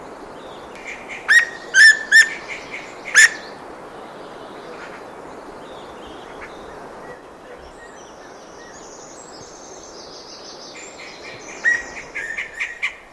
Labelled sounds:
Giant Laughingthrush (Ianthocincla maxima)
- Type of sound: song
- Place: Gaodianzi, Rilong, Sichuan, China
- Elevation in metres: 3500
- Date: 2015-06-07 09:00